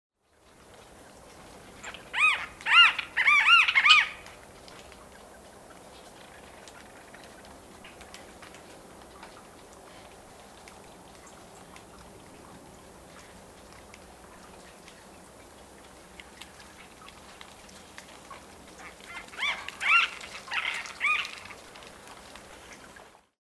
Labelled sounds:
Great Kiskadee (Pitangus sulphuratus)
- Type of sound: call
- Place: Bentsen-Rio Grande SP, Texas, United States
- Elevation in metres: 40
- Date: 2016-12-20 10:27